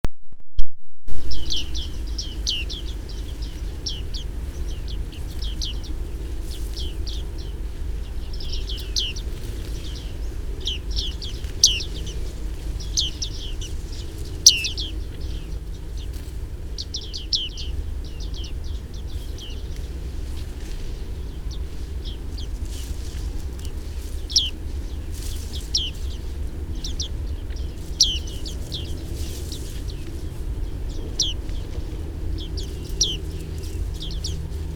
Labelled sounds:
Bearded Reedling (Panurus biarmicus)
- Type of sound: call
- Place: Suffolk Coastal District (near Saxmundham), Suffolk, England, United Kingdom
- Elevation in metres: 0
- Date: 2012-09-12 07:37